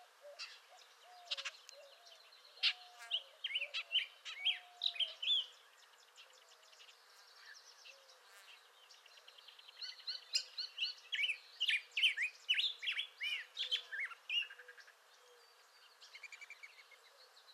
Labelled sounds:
Black-headed Grosbeak (Pheucticus melanocephalus)
- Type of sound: song